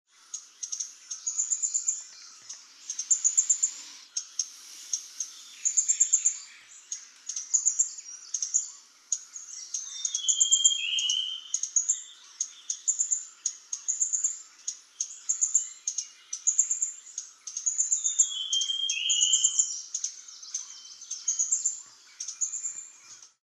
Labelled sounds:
Fire-breasted Flowerpecker (Dicaeum ignipectus)
- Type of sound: call
- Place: Eagle Nest, Bompu camp area, Arrunachal Pradesh, India
- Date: 2018-04-01 06:00